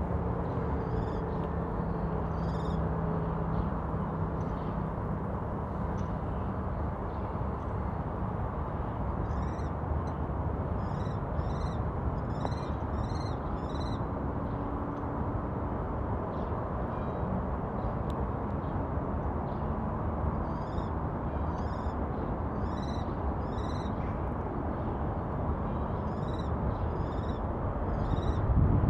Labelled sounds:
Common Kestrel (Falco tinnunculus)
- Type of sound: flight call
- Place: L'vivs'ka city council (near L'viv), L'vivs'ka oblast, Ukraine
- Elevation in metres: 300
- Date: 2020-05-10 19:30